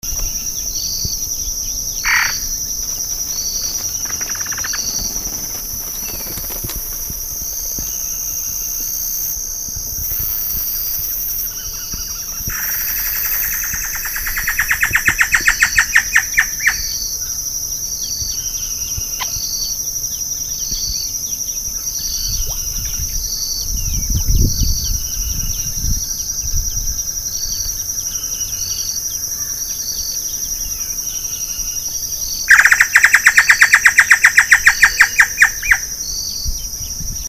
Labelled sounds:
Great Antshrike (Taraba major)
- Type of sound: call
- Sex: male
- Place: Piracicaba, São Paulo, Brazil
- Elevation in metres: 460
- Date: 2013-02-25 08:30